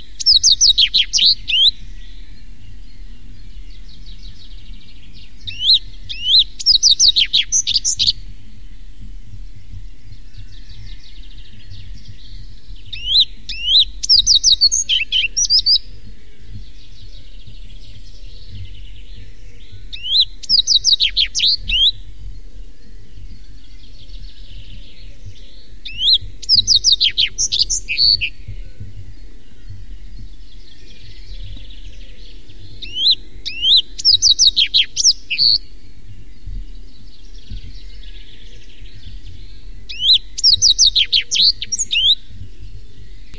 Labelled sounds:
Common Redstart (Phoenicurus phoenicurus)
- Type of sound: song